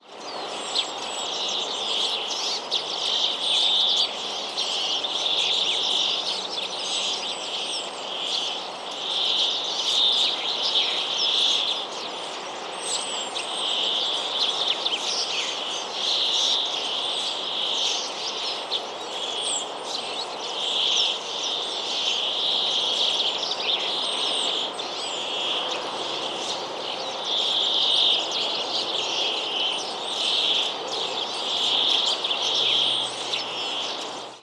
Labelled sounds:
Brambling (Fringilla montifringilla)
- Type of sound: call, song
- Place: Umeå stad, Västerbottens län, Sweden
- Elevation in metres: 20
- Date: 2017-04-11 07:30
- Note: Large gathering of birds in a cold spell